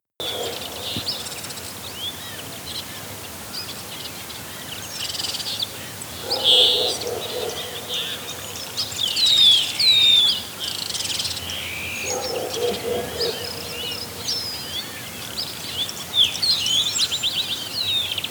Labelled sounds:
Spotless Starling (Sturnus unicolor)
- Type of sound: call, song
- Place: Santa Maria, Tavira, Faro, Portugal
- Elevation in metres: 10
- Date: 2018-12-12 16:51